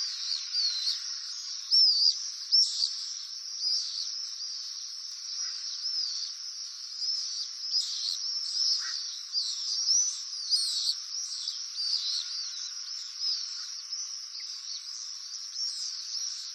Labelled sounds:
Pallid Swift (Apus pallidus)
- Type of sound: flight call